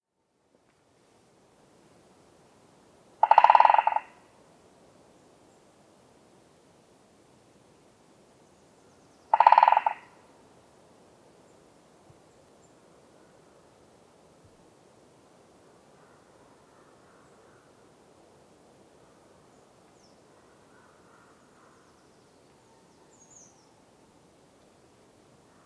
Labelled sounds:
Great Spotted Woodpecker (Dendrocopos major)
- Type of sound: drumming
- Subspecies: major
- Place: Koitjärve, Kuusalu Parish, Harju maakond, Estonia
- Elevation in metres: 90
- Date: 2021-03-27 09:00